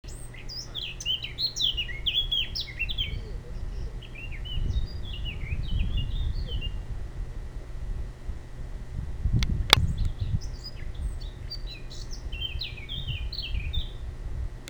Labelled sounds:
Eurasian Blackcap (Sylvia atricapilla)
- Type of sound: song
- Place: Heneral's'ke, Ukraine
- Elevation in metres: 300
- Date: 2018-05-28 11:00
- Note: Woodland